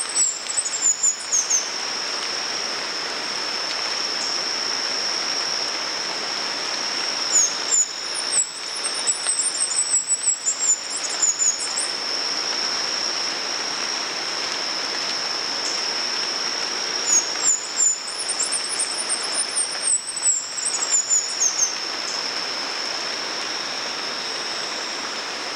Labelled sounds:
Golden-eyed Flowerpiercer (Diglossa glauca)
- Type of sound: song